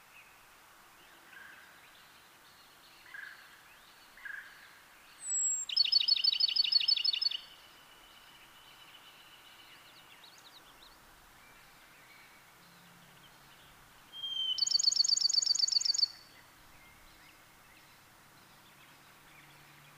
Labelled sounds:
Bachman's Sparrow (Peucaea aestivalis)
- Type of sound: song